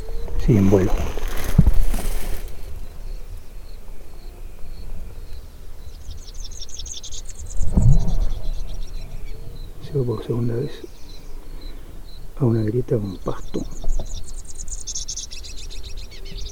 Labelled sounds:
Greater Yellow Finch (Sicalis auriventris)
- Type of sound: song